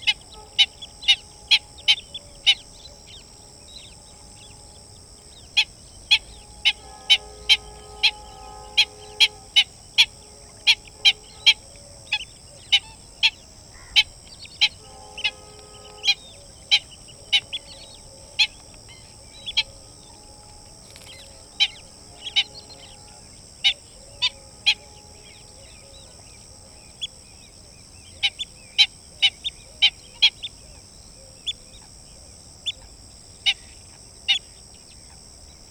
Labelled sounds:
Black-winged Stilt (Himantopus himantopus)
- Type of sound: alarm call